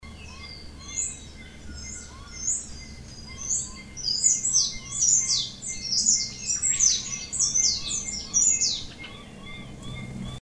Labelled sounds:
Canary Flyrobin (Devioeca papuana)
- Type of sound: song
- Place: Kumul Lodge, Enga province, Papua New Guinea
- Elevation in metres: 2800
- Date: 2019-07-27 05:30
- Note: Recorded with Wildlife Acoustic SM4 positioned about 1m above ground on edge of forest. Recorded as 16bit 48Khz wav file and converted to variable bit MP3 for upload. Level normalized to -3dB and low frequency noise reduced